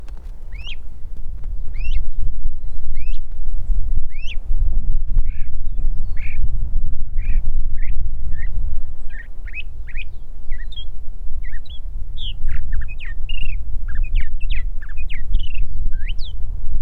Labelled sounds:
Northern Mockingbird (Mimus polyglottos)
- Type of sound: song
- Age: adult
- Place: Lake Charles, Calcasieu Parish, Louisiana, United States
- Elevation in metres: 0
- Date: 2024-03-04 10:00
- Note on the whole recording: Unmodified recording. Perched at top of a small deciduous tree that was densely covered by vine, about 20 feet up, facing into the wind and singing with only a few short breaks to preen. Meadowlarks in the nearby fields, as well as Savannah Sparrows. Fog earlier and thunderstorms predicted, so heavy cloud cover